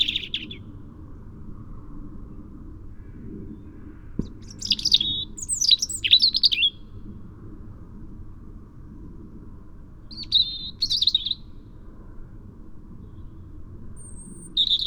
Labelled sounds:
European Robin (Erithacus rubecula)
- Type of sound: song